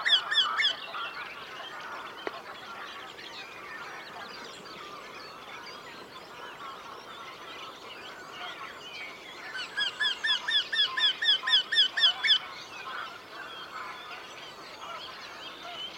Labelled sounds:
Eurasian Wryneck (Jynx torquilla)
- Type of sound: song